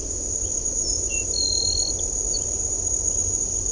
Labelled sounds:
Grassland Sparrow (Ammodramus humeralis)
- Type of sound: song
- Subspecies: humeralis
- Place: Baía Formosa, Armação dos Búzios, Rio de Janeiro, Brazil
- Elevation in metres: 0
- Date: 2020-11-17 07:00